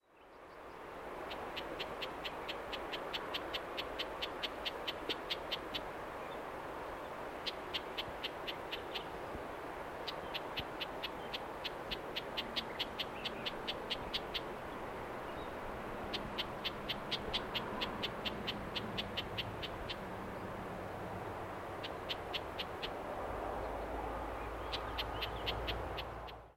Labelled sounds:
Red-tailed Shrike (Lanius phoenicuroides)
- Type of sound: call
- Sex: male
- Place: Ashen grove, Almaty province, Kazakhstan
- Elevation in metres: 700
- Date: 2017-06-29 08:00
- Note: Agitated adult male calling from scrub on edge of river